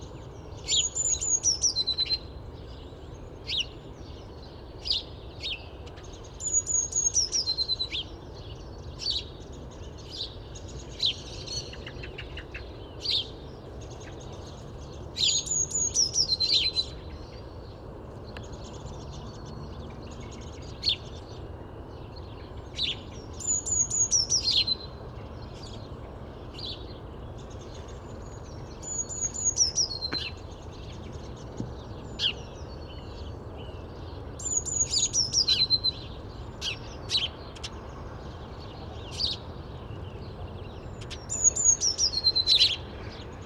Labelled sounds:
Eurasian Blue Tit (Cyanistes caeruleus)
- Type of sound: song